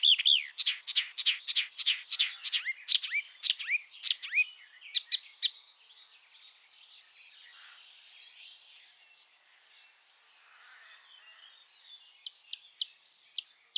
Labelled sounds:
Marsh Warbler (Acrocephalus palustris)
- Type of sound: song